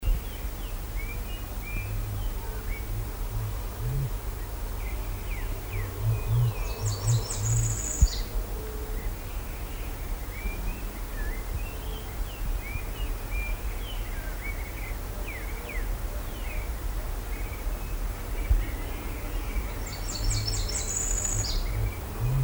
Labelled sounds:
Blue-billed Curassow (Crax alberti)
- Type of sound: song
- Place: Reserva Los Besotes_Vereda Los Besotes (Cerro Los Besotes), municipio Valledupar, Cesar, Colombia
- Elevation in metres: 370
- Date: 2001-05-27 07:00